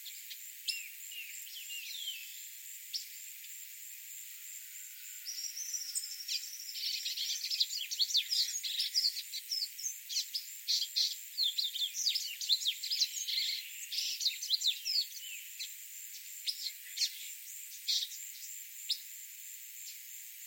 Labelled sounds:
Yellow-bellied Seedeater (Sporophila nigricollis)
- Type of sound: song